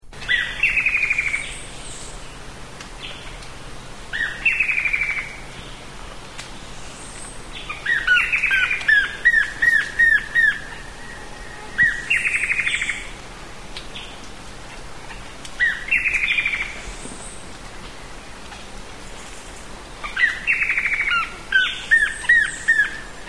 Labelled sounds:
Blackish Antbird (Cercomacroides nigrescens)
- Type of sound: duet, song
- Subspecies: approximans
- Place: Flor d'Oro, Noel Kempff Mercado NP, Santa Cruz, Bolivia
- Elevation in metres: 200
- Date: 1994-03-05 9:00
- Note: Along the Swamp Trail. Along the water